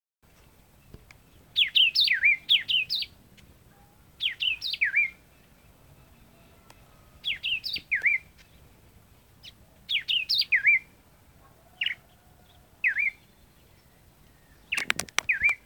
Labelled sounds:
Long-billed Wren (Cantorchilus longirostris)
- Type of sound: song
- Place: Caatinga do Riacho grande-Pão de Açúcar-Alagoas-Brasil, Brazil
- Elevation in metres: 300
- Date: 2012-04-10 08:21
- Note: Dueto. macho e femea cantam em sincronia